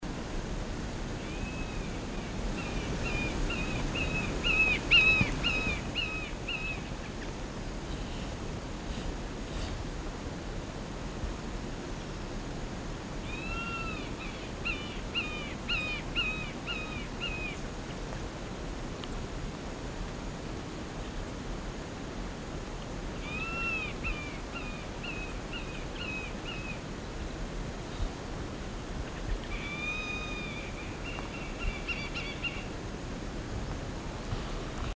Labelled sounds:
White-tailed Hawk (Geranoaetus albicaudatus)
- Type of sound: song
- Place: Finca La Carbonera (canon del rio Toche), Tolima, Colombia
- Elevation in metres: 2900
- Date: 1998-11-07 11:12